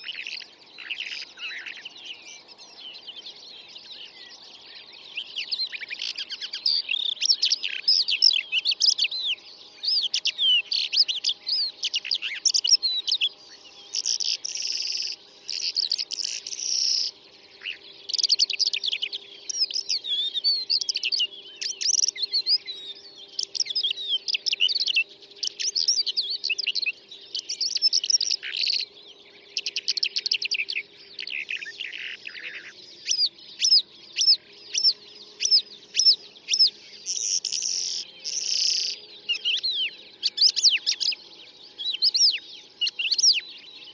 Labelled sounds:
Calandra Lark (Melanocorypha calandra)